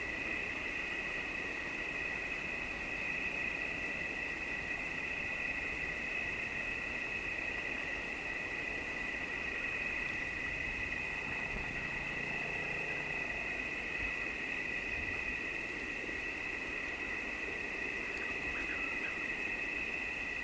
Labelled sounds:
Fea's Petrel (Pterodroma feae)